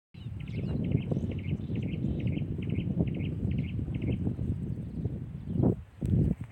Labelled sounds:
Yellow-breasted Apalis (Apalis flavida)
- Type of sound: song
- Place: Oldoinyo Sambu, Arusha, Tanzania
- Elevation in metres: 1400
- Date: 2020-02-08